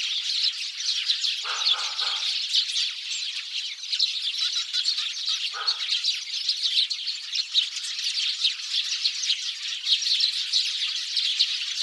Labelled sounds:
Eurasian Tree Sparrow (Passer montanus)
- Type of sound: song